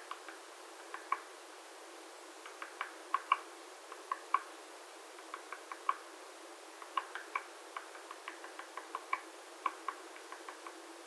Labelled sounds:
Great Spotted Woodpecker (Dendrocopos major)